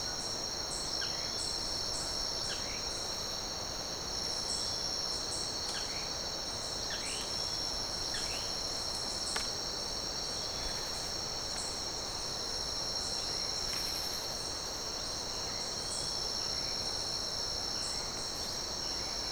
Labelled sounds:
Blue-crowned Manakin (Lepidothrix coronata)
- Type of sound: song
- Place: Avila (Cab. en Huiruno) (near Ávila), Cantón de Loreto, Orellana, Ecuador
- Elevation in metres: 750
- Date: 2023-02-22 08:30
- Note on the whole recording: Not modified. Rain forest. No exact coordinates